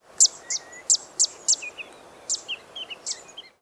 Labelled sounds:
Zitting Cisticola (Cisticola juncidis)
- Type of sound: flight call
- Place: Luz de Tavira, Tavira, Faro, Portugal
- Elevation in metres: 0
- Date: 2022-02-07 17:53
- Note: Recorder: Zoom H1n Windscreen: Zoom WSU-1 Editing: Audacity (High-pass filter 1000Hz/6dB, sound normalized to -3dB)